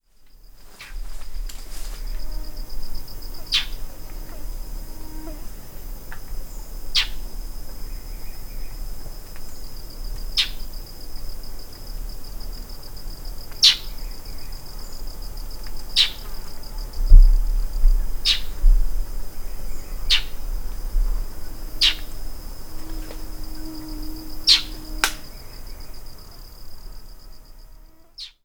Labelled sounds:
Rufous Gnateater (Conopophaga lineata)
- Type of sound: call
- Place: Praia Grande, Praia Grande, Santa Catarina, Brazil
- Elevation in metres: 550
- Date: 2016-03-06 16:47
- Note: ID 100% certain; no filter; mountain forest; 2m from mic. Recorded with ZOOM H5n and Sennheiser ME66 shotgun mic